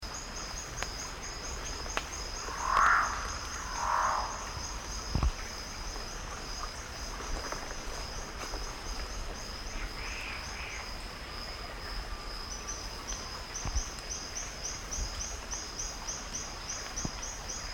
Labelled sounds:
Growling Riflebird (Ptiloris intercedens)
- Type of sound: song
- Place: Varirata National Park, Central Province, Papua New Guinea
- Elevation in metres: 750
- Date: 1996-08-19
- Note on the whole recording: Reference: NG6-7: 1:23:30-1:24:50-1:25:50, 1:27:00-1:28:00